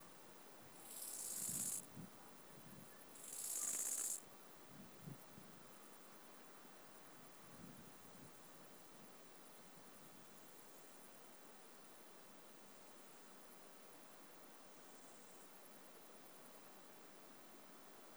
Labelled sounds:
Eisentraut's Bow-winged Grasshopper (Chorthippus eisentrauti)
- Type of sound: calling song
- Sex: male
- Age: adult
- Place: Lombardia, Bergamo, Passo di Vivione, Italy
- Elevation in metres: 1700
- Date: 1992-08-15
- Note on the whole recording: Filename: 0537.wav; light: sunshine; tape: Sony UX-S90; tape no.: SO1/92:210-244; filter: microphone filter below 100 Hz